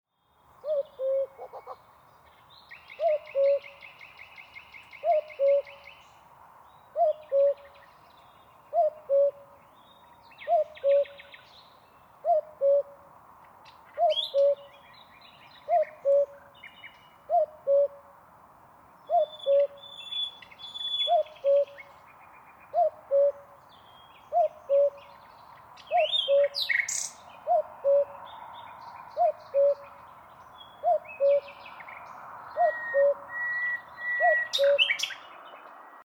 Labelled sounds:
Common Cuckoo (Cuculus canorus)
- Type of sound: call
- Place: Knepp Castle Estate Walkers’ Car Park (near Dial Post), West Sussex, England, United Kingdom
- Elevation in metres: 30
- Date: 2022-05-22 04:08